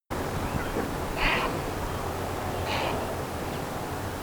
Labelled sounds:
Grey Heron (Ardea cinerea)
- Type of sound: call
- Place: Kilombero river (sailing on the river), near Ifakara bridge, Ulanga, Morogoro Region, Tanzania
- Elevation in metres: 245
- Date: 2019-06-30 12:02